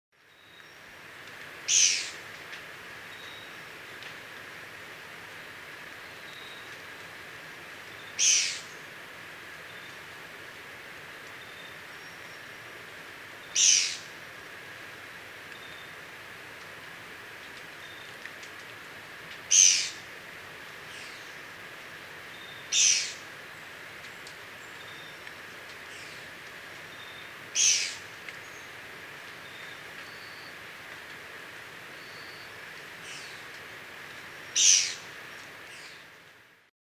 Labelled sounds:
Esmeraldas Antbird (Sipia nigricauda)
- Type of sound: call
- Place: Esmeraldas: El Cristal Alto, Río Pachamama valley, Ecuador
- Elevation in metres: 1250
- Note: Moore et al. 2013: Bird Sounds of Ecuador DVD Pair, female closest